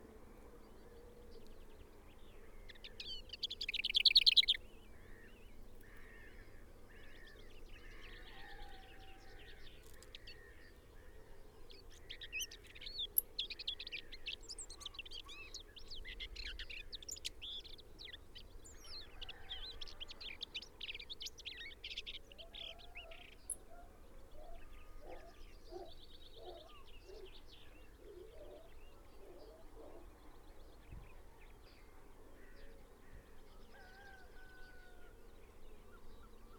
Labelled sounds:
Lesser Whitethroat (Curruca curruca)
- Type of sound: song
- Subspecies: curruca
- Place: Ryedale District, (near West Lutton), North Yorkshire, England, United Kingdom
- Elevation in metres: 100
- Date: 2019-04-21 07:07